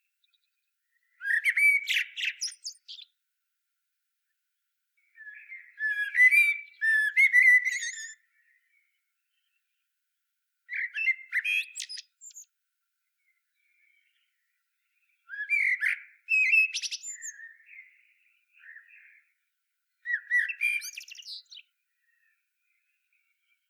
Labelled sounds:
Common Blackbird (Turdus merula)
- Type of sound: song